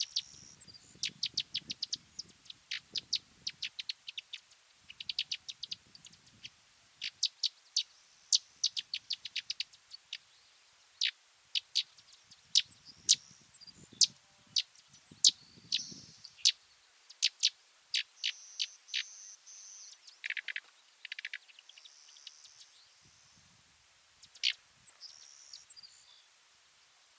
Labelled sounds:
Sedge Wren (Cistothorus stellaris)
- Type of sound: call